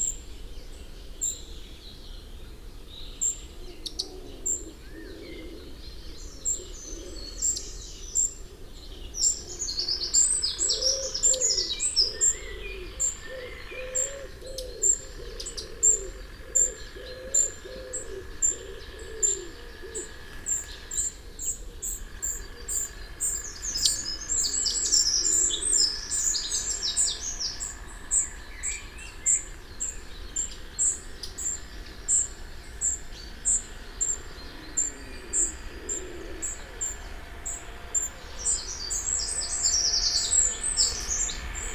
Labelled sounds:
Spotted Flycatcher (Muscicapa striata)
- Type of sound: call